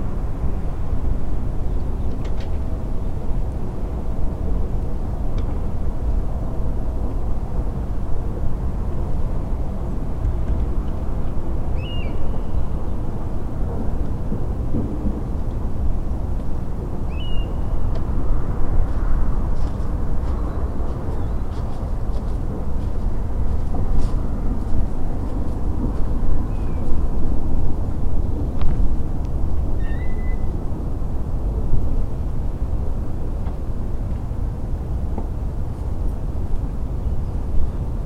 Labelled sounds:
European Golden Plover (Pluvialis apricaria)
- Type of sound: nocturnal flight call